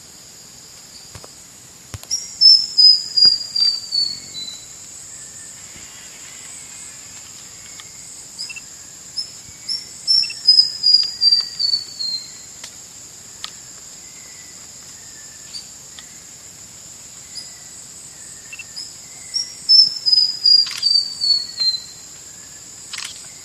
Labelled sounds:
Cinnamon Neopipo (Neopipo cinnamomea)
- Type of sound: song
- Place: camp Aya, Trinité Nature Reserve, French Guiana
- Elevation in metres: 150
- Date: 2016-04-13 11:00
- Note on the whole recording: sorry for the shutter release of the camera!